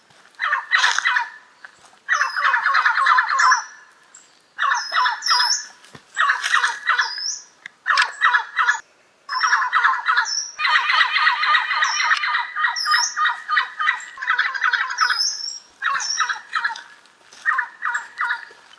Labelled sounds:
Red-browed Amazon (Amazona rhodocorytha)
- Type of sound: song
- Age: adult
- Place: Reserva Natural da Vale - Linhares, Espirito Santo, Brazil
- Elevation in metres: 70
- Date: 2019-10-18 6:40